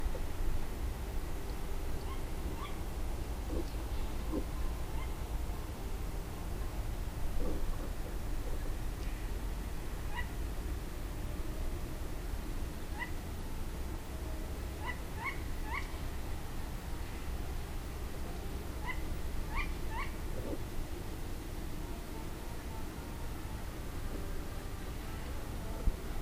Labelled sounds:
Tawny Owl (Strix aluco)
- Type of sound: call
- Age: juvenile
- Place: Parentis-en-Born, Landes forest, Aquitaine, France
- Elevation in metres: 40
- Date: 2015-06-09 23:00
- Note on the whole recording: Sound coming from the tall oak trees of the neighbour's garden. We can hear the adults at night, but here, this is a juvenile. Some urban noises in the background